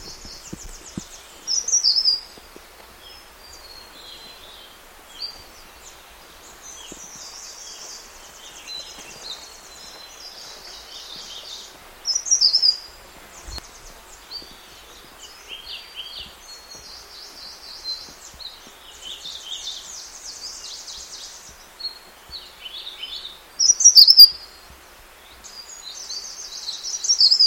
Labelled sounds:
Chestnut-headed Tesia (Cettia castaneocoronata)
- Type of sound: song
- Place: Longcanggou, Yingjing, Sichuan, China
- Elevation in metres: 1800
- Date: 2015-06-10 14:30